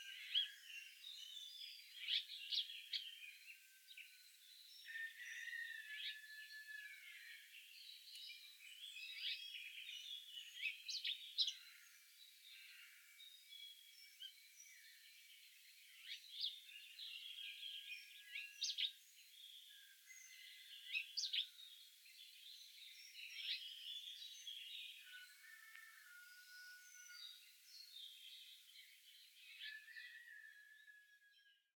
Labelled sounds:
Common Whitethroat (Curruca communis)
- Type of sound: imitation